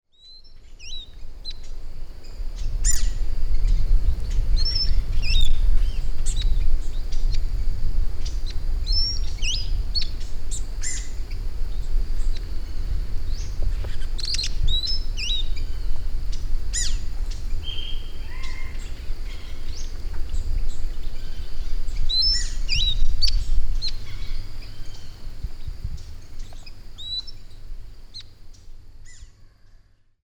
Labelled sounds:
Southern Beardless Tyrannulet (Camptostoma obsoletum)
- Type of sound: call
- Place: APA Capivari Monos, São Paulo, SP, Brazil
- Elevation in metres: 700
- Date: 2010-06-08 08:30